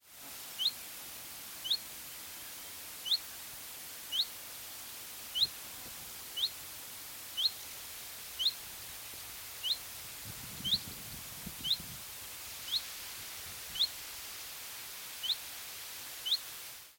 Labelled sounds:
Bluethroat (Luscinia svecica)
- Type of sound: alarm call
- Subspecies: cyanecula
- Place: Keverdijk, Noord-Holland, Netherlands
- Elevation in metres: 0
- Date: 2005-07-03 07:00
- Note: Alarming at breeding site